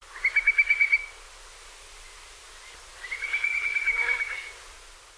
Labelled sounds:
Eurasian Whimbrel (Numenius phaeopus)
- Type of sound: call
- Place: Lucciana, Haute-Corse, Corse, France
- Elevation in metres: 0
- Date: 2011-04-04 07:00